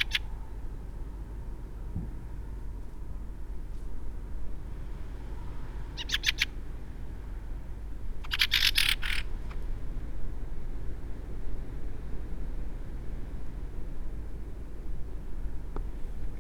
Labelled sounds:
Fieldfare (Turdus pilaris)
- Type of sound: call